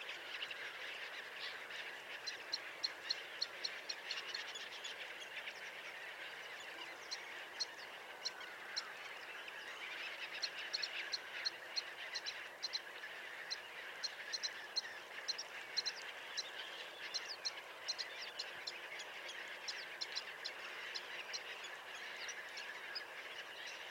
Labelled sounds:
Water Rail (Rallus aquaticus)
- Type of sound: call